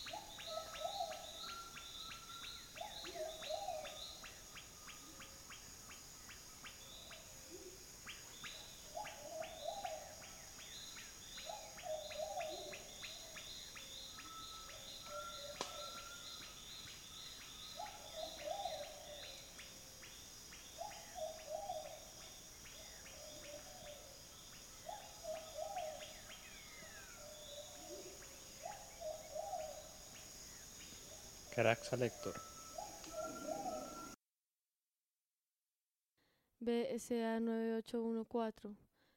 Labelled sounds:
Black Curassow (Crax alector)
- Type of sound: call